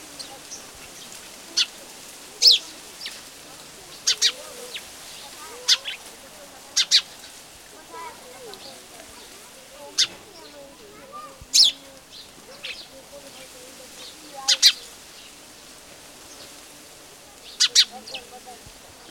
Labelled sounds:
House Sparrow (Passer domesticus)
- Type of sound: call
- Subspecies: indicus
- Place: Centre for Desert & Ocean (CEDO), India
- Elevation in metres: 110
- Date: 2012-02-20 14:00
- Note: A few birds in bushes at the Centre